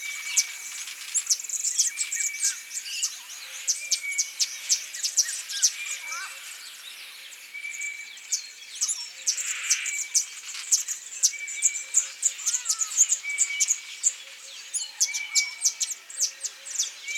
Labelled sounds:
Red-collared Widowbird (Euplectes ardens)